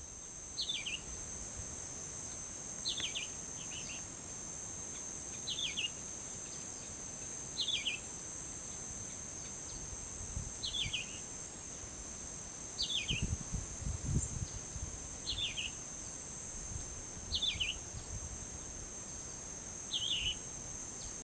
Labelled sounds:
Grey-crowned Yellowthroat (Geothlypis poliocephala)
- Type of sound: call
- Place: Copantillo, Naranjito, Santa Bárbara, Honduras
- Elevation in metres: 950
- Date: 2012-08-13 09:00